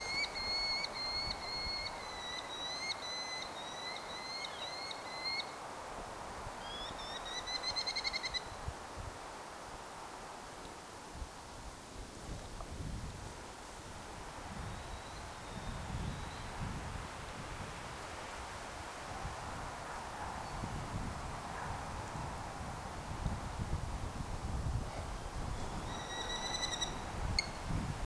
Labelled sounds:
Merlin (Falco columbarius)
- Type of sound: call
- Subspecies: richardsonii
- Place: Forest Vale Cementery, Helena, Lewis and Clark County, Montana, United States
- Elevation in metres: 1100
- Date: 2017-04-28 17:41
- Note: Recording amplified. High pass filter 6db. Pair calling and then copulating